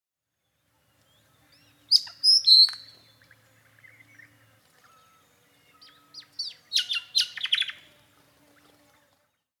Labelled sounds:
White-fronted Honeyeater (Purnella albifrons)
- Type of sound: song
- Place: Nombinnie Nature Reserve, New South Wales, Australia
- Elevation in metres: 160
- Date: 2021-10-08 07:30